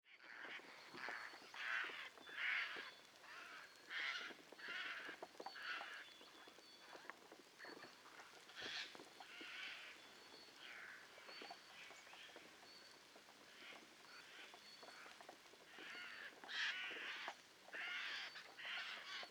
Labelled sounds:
Eurasian Jay (Garrulus glandarius)
- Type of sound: call
- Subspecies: hyrcanus
- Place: Roodbarak, Iran
- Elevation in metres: 1400
- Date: 2017-04-15 11:27